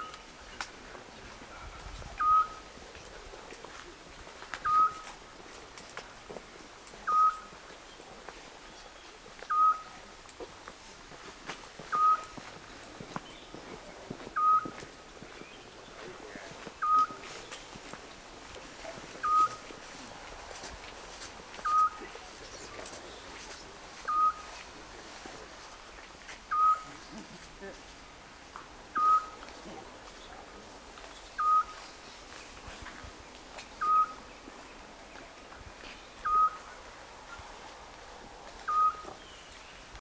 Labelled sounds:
Eurasian Scops Owl (Otus scops)
- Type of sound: song